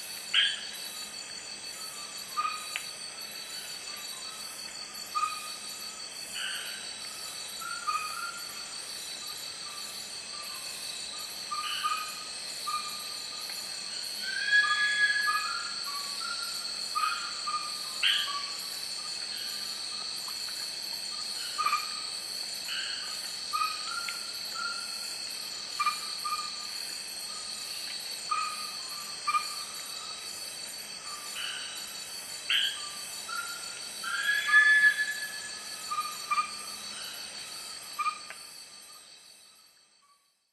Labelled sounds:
Buffy Fish Owl (Ketupa ketupu)
- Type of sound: call